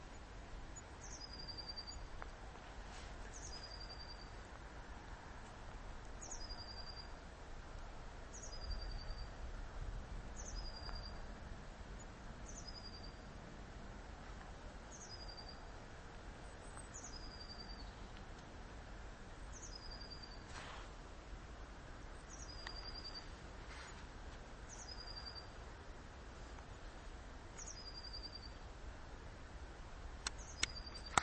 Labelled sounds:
Eurasian Blue Tit (Cyanistes caeruleus)
- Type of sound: song
- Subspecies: caeruleus
- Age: adult
- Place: Gmina Kęty (near Kęty), Powiat oświęcimski, Małopolskie, Poland
- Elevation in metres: 280
- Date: 2021-03-21 12:29